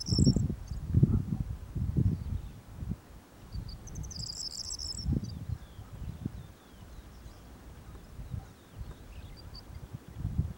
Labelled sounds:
Corn Bunting (Emberiza calandra)
- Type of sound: song